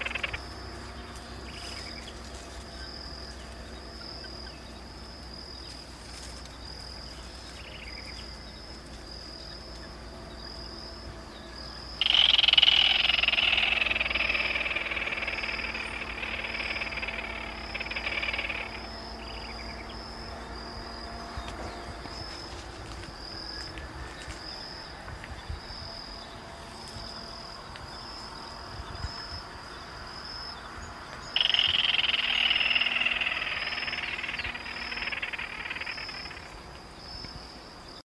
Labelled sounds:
Grey-breasted Crake (Laterallus exilis)
- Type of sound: song